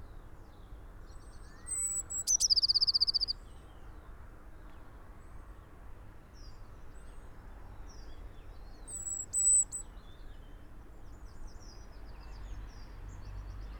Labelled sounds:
Eurasian Blue Tit (Cyanistes caeruleus)